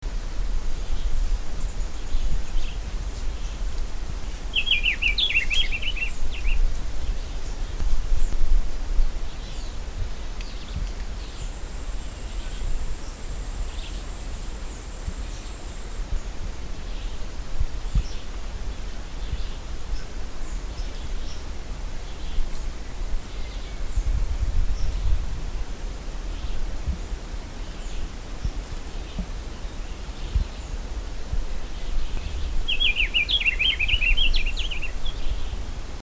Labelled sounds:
Diademed Tanager (Stephanophorus diadematus)
- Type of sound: song
- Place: RPPN Prima Luna, Nova Trento, Santa Catarina, Brazil
- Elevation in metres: 1000
- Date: 2010-01-20 13:05